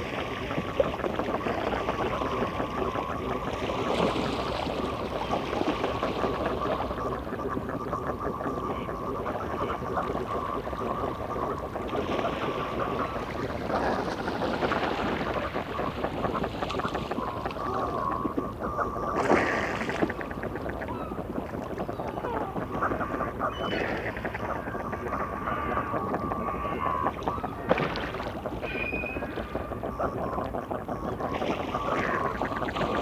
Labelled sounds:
Common Merganser (Mergus merganser)
- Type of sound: call